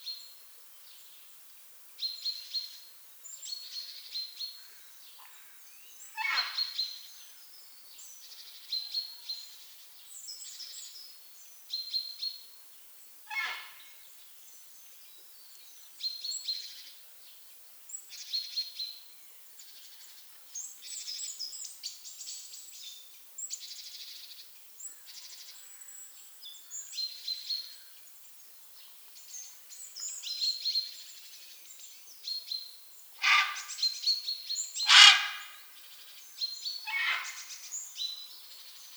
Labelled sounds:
Grey Heron (Ardea cinerea)
- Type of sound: call